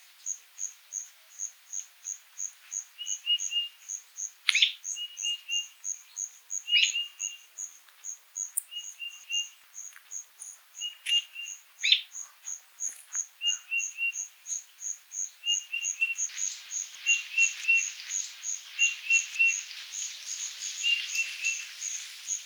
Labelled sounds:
Orange-breasted Bushshrike (Chlorophoneus sulfureopectus)
- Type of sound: song
- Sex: male
- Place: Brufut, Kombo North, West Coast Region, Gambia
- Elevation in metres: 20
- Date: 2020-02-09 16:46